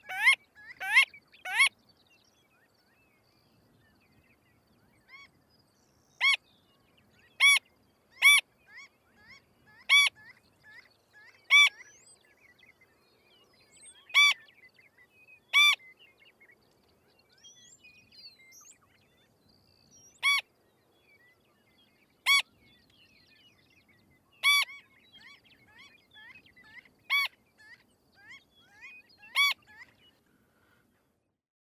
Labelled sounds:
Marbled Godwit (Limosa fedoa)
- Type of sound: call